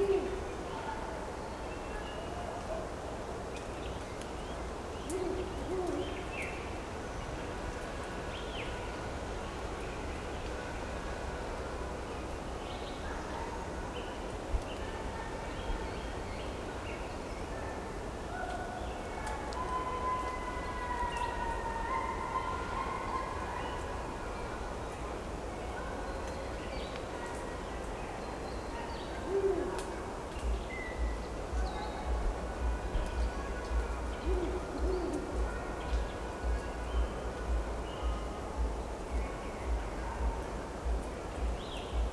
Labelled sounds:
Ural Owl (Strix uralensis)